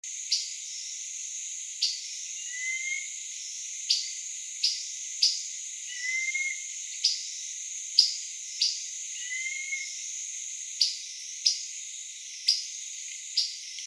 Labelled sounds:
Streaked Wren-Babbler (Gypsophila brevicaudata)
- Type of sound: call
- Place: Tambon Tha Sala, Amphoe Phu Ruea, Chang Wat Loei, Thailand
- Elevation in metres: 1500
- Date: 2017-01-12 14:30